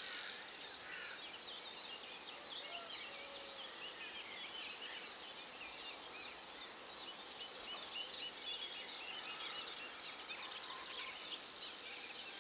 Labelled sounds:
Savi's Warbler (Locustella luscinioides)